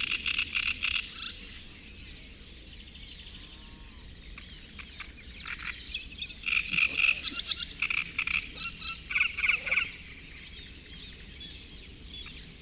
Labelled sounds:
Marsh Frog (Pelophylax ridibundus)
- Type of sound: advertisement call